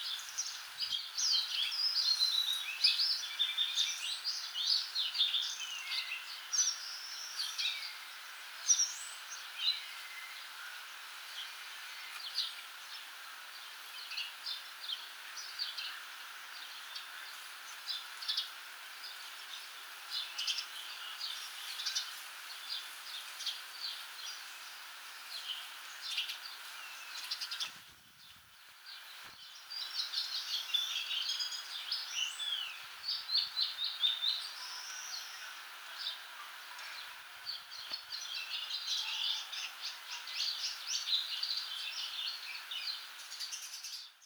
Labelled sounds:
Red-chested Swallow (Hirundo lucida)
- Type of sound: song